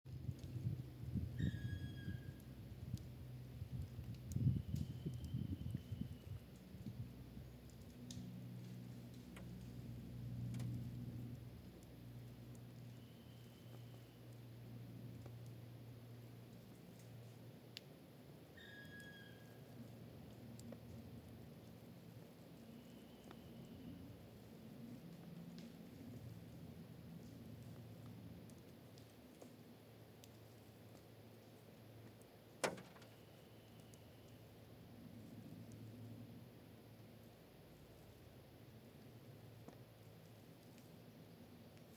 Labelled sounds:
Black Woodpecker (Dryocopus martius)
- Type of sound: call
- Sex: female
- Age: adult
- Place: Sila National Park, Province of Cosenza, Calabria, Italy
- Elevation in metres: 1600
- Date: 2023-02-03 13:21
- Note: • re d.s. 1° - GLC LIPU